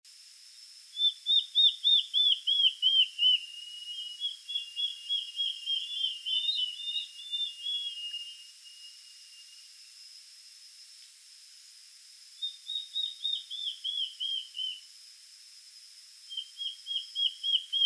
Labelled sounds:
Black-faced Antbird (Myrmoborus myotherinus)
- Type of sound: song
- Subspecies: myotherinus
- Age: adult
- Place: Chalalán Lodge, Parque Nacional Madidi, La Paz, Bolivia
- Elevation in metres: 360
- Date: 2023-11-01 08:40
- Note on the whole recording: not seen; at an army ant swarm